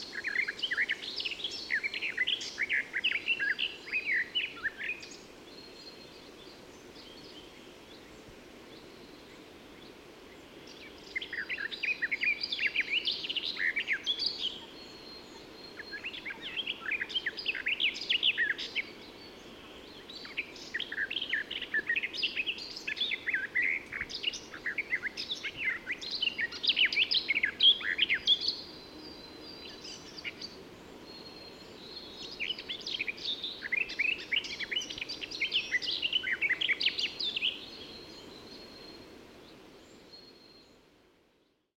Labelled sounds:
Garden Warbler (Sylvia borin)
- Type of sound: song